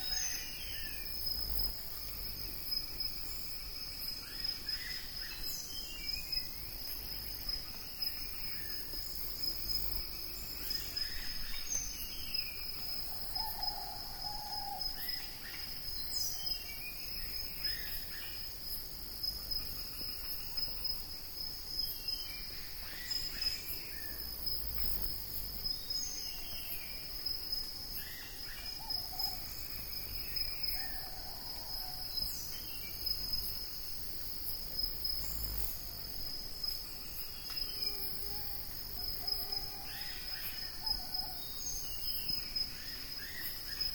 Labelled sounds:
Banggai Crow (Corvus unicolor)
- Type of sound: call